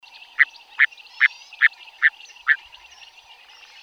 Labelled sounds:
African Darter (Anhinga rufa)
- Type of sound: song
- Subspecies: rufa
- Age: adult
- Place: Roodeplaat, City of Tshwane Metropolitan Municipality, Gauteng, South Africa
- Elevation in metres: 1200
- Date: 2006-07-17 16:00